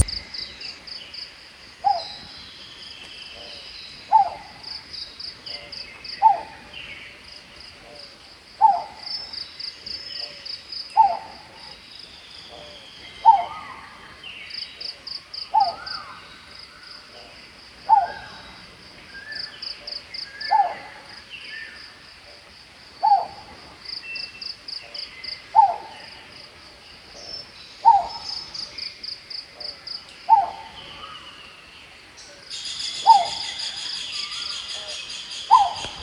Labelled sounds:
Luzon Hawk-Owl (Ninox philippensis)
- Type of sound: call
- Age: adult
- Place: Morong (near Subic Bay Freeport Zone), Bataan, Central Luzon, Philippines
- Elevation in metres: 10
- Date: 2024-03-01 05:50